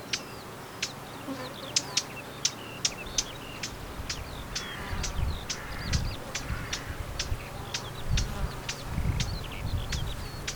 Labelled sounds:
Lesser Whitethroat (Curruca curruca)
- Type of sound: call